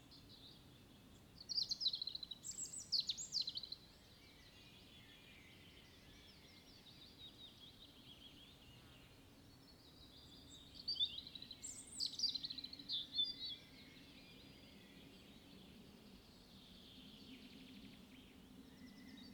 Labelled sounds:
European Robin (Erithacus rubecula)
- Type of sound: song